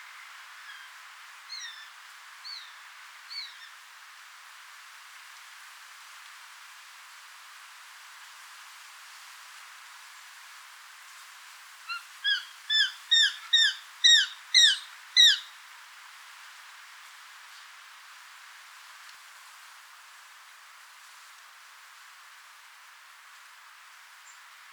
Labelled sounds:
Eurasian Jay (Garrulus glandarius)